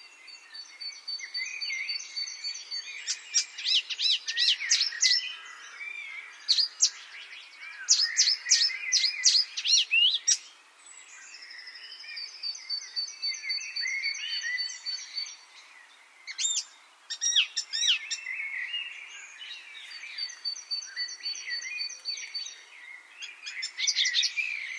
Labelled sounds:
Icterine Warbler (Hippolais icterina)
- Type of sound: song